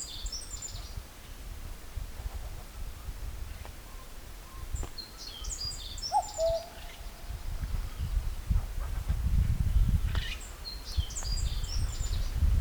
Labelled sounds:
Black-faced Bunting (Emberiza spodocephala)